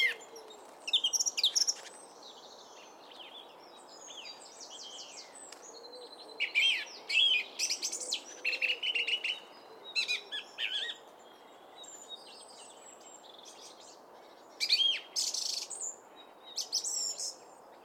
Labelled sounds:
Song Thrush (Turdus philomelos)
- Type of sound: song